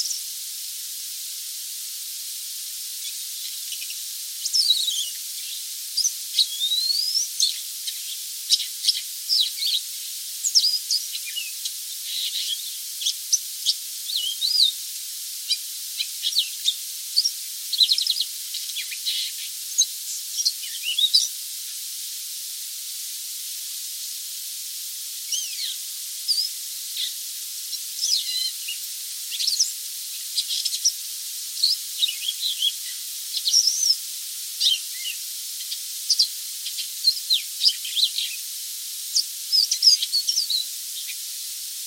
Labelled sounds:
Mocking Cliff Chat (Thamnolaea cinnamomeiventris)
- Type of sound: song